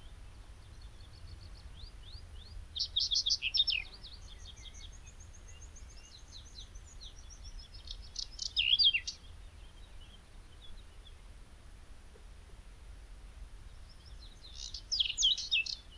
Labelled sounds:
Whinchat (Saxicola rubetra)
- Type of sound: song